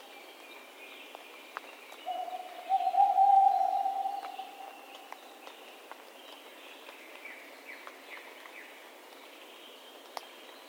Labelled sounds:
Tawny Owl (Strix aluco)
- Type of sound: song